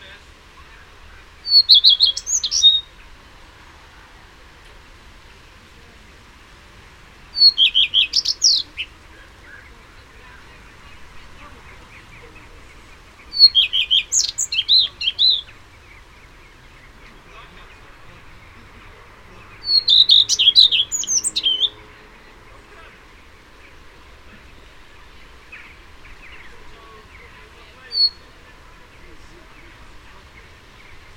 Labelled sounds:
Common Redstart (Phoenicurus phoenicurus)
- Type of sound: song